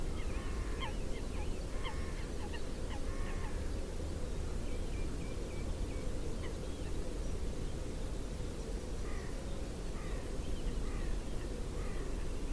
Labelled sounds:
Carrion Crow (Corvus corone)
- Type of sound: call
- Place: Ouddorp, Goeree-Overflakkee, Zuid-Holland, Netherlands
- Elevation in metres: 0
- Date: 2020-06-14 05:24